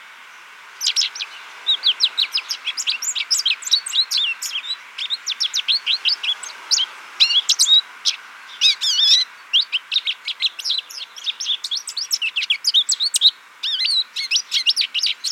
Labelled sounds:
American Goldfinch (Spinus tristis)
- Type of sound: song